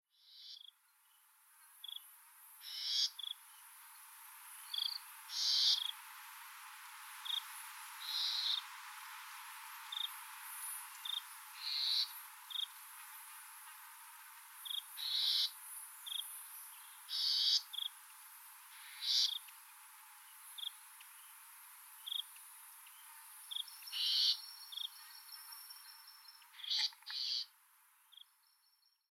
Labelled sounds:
Common Whitethroat (Curruca communis)
- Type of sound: alarm call
- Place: City of Matlosana (near Klerksdorp), Southern DC, North West, South Africa
- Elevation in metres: 1400
- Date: 2021-12-26 17:00